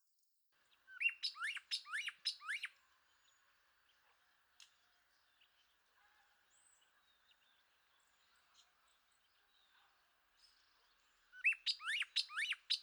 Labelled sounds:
Blue Mockingbird (Melanotis caerulescens)
- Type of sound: song